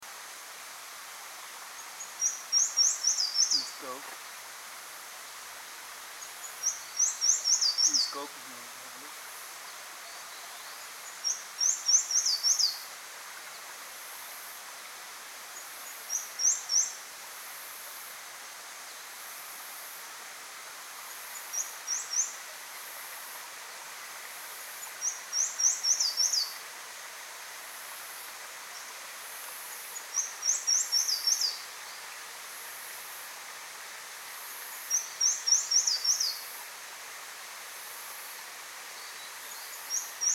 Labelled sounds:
Sulphur-breasted Warbler (Phylloscopus ricketti)
- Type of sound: song
- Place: hills west of Dujiangyan, Sichuan, China
- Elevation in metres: 800
- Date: 2014-07-13 10:20